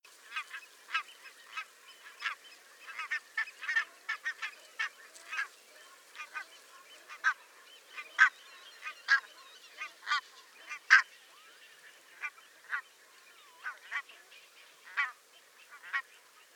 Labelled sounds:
Barnacle Goose (Branta leucopsis)
- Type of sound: call
- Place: Buren, Ameland, Friesland, Netherlands
- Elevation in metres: 0
- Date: 2021-04-15 18:31